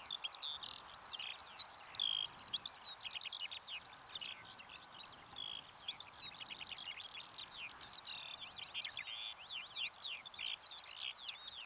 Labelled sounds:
Eurasian Skylark (Alauda arvensis)
- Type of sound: song